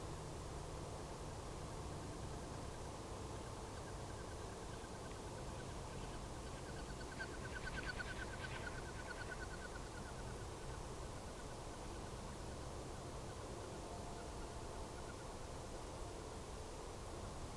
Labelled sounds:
Common Goldeneye (Bucephala clangula)
- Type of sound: nocturnal flight call
- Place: Tjele, Viborg Municipality, Central Denmark Region, Denmark
- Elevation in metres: 10
- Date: 2021-12-16 05:30